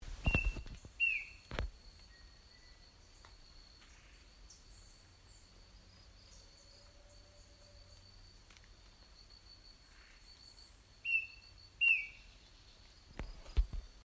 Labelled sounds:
Chestnut-backed Antbird (Poliocrania exsul)
- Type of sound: song
- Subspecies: maculifer
- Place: Mindo, San Miguel de los Bancos, Pichincha, Ecuador
- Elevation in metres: 1500
- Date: 2019-11-09 07:00
- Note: Old secondary forest, Trailhead of Hacienda san Vincente